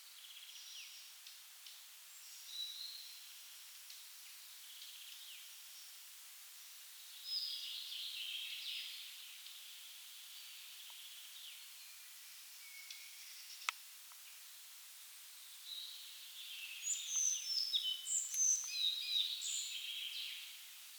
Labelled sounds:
Collared Flycatcher (Ficedula albicollis)